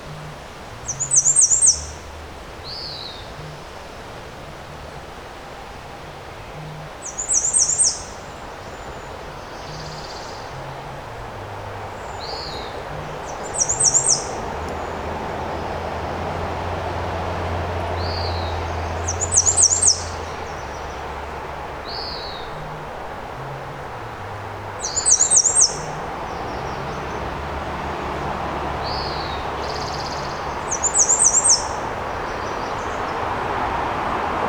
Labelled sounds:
American Redstart (Setophaga ruticilla)
- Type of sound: song